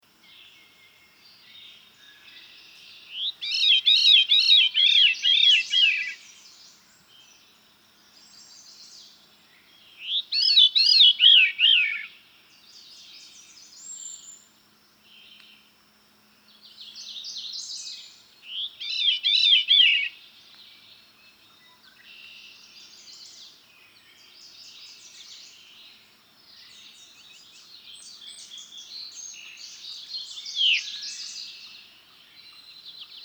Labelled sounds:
Veery (Catharus fuscescens)
- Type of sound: song
- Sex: male
- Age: adult
- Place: Lancy Brook Wetlands Brookline / Mason, Hillsborough County, New Hampshire, United States
- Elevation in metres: 110
- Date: 2020-06-03 09:30